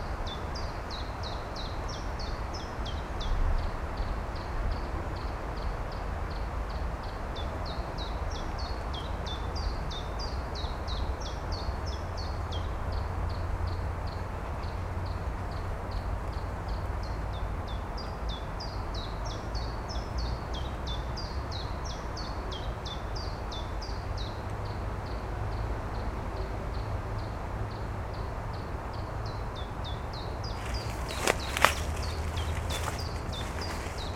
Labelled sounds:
Common Chiffchaff (Phylloscopus collybita)
- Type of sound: song